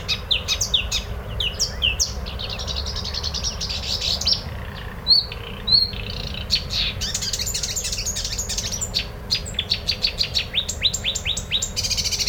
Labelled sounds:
Marsh Warbler (Acrocephalus palustris)
- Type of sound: song